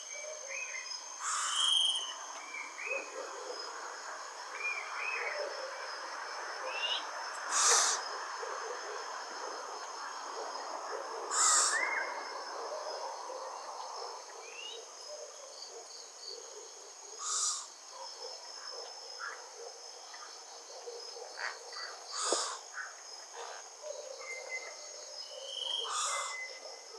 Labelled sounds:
Collared Scops Owl (Otus lettia)
- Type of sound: call
- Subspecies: erythrocampe
- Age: juvenile
- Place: Pak Sha O, Sai Kung District, New Territories, Hong Kong, China
- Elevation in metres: 70
- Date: 2021-04-20 19:00
- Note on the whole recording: Evergreen broadleaf secondary forest. Juvenile in nest. Normalised, 10dB NR, 24dB HP 600Hz